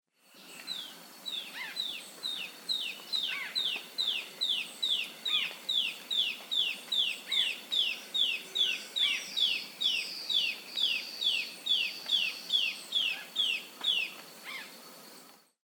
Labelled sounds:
Crescent-chested Puffbird (Malacoptila striata)
- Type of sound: song
- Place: Ubatuba, SP. Folha Seca, Brazil
- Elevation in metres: 10
- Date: 2011-07-16 10:00